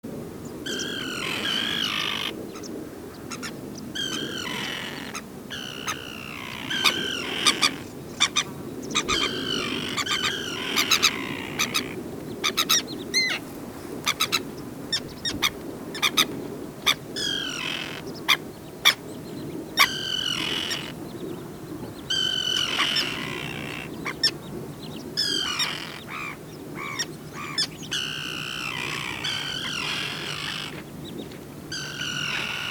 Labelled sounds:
Common Tern (Sterna hirundo)
- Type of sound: call
- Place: Novocheboksarsk, gorod Novocheboksarsk, Chuvashia, Russian Federation
- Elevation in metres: 80
- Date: 2014-08-10 09:00